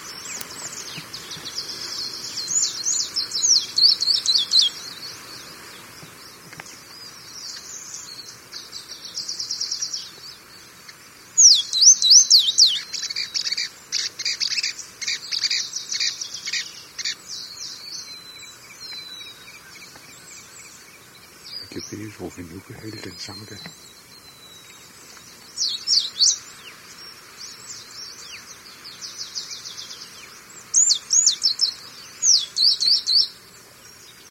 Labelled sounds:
Yellow-breasted Brushfinch (Atlapetes latinuchus)
- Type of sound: song